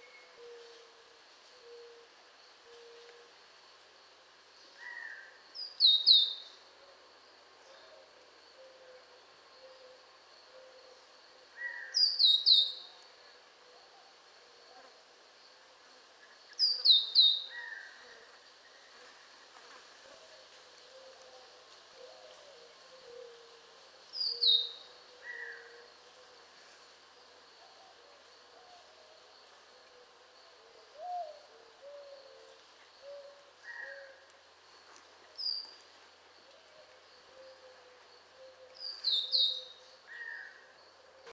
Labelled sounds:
Verdin (Auriparus flaviceps)